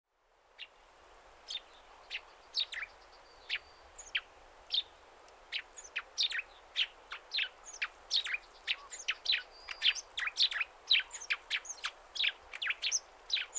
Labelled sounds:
Eurasian Tree Sparrow (Passer montanus)
- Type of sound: song
- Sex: male
- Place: Gmina Radzanów (near Wróblewo), mławski, mazowieckie, Poland
- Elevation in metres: 120
- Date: 2016-03-23 10:00
- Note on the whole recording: Same bird XC308342